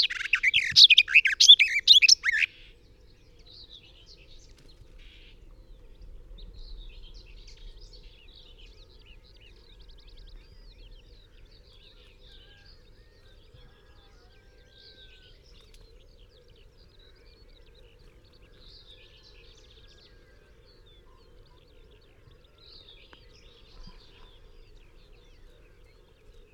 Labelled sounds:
Garden Warbler (Sylvia borin)
- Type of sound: song